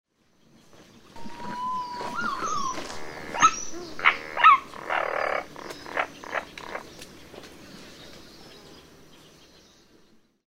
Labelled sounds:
Bruce's Green Pigeon (Treron waalia)
- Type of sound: call
- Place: Wadi Darbat, Dhofar, Oman
- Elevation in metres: 280
- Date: 2014-01-04 08:10
- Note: Different bird to XC371211. Individual feeding in upper strata of fig trees in riverine forest. Moving about from time to time an calling in between . Recording Equipment: Telinga Pro 7 Stereo Dat Mic, Sounddevices 702